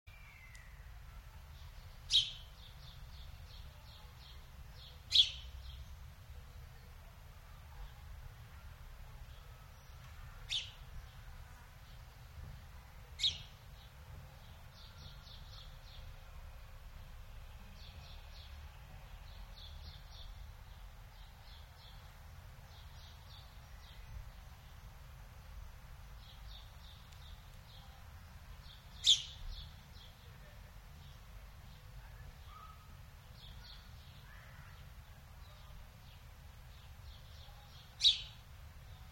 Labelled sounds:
House Sparrow (Passer domesticus)
- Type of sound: call
- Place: oualidia, el jadida, marruecos, Morocco
- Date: 2017-06-21